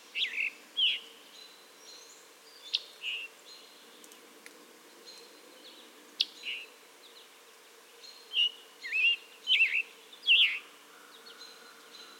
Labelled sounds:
Scarlet Tanager (Piranga olivacea)